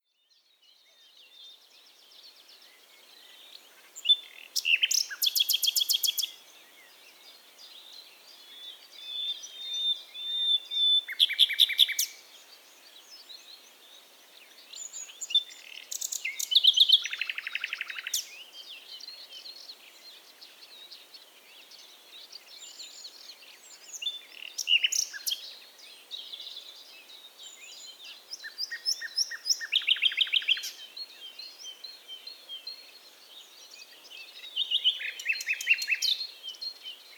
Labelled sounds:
Common Nightingale (Luscinia megarhynchos)
- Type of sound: song
- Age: adult
- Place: Marval, Haute-Vienne, Nouvelle-Aquitaine, France
- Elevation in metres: 340
- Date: 2020-05-04 07:00
- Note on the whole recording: Singing from within large bush at edge of meadow